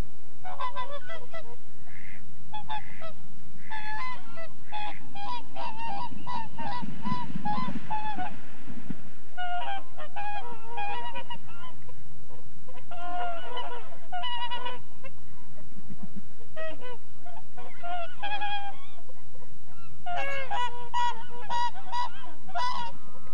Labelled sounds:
Whooper Swan (Cygnus cygnus)
- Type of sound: nocturnal flight call